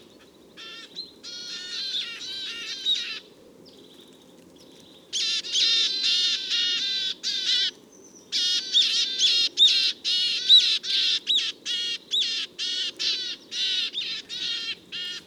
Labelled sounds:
Willow Tit (Poecile montanus)
- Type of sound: call
- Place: Valles pagasts, Latvia
- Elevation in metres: 60
- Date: 2006-03-25 09:29
- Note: Alarming pair